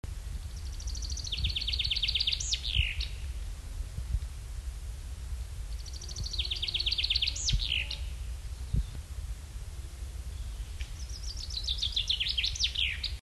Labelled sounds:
Common Chaffinch (Fringilla coelebs)
- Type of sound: song
- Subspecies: coelebs
- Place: Shatsk, Volhynia region, Ukraine
- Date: 2006-06-16 20:00